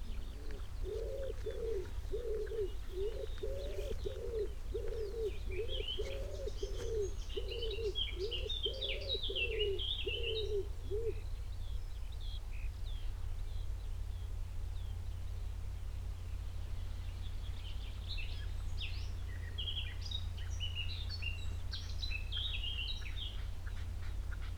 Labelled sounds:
Eurasian Blackcap (Sylvia atricapilla)
- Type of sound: song